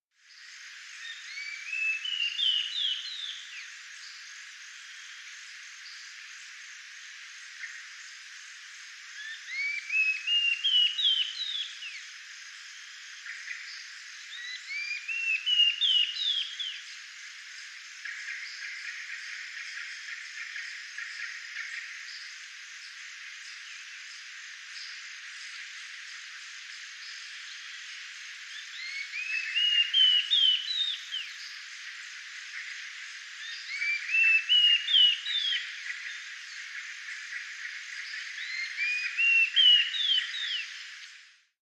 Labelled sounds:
Olivaceous Woodcreeper (Sittasomus griseicapillus)
- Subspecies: amazonus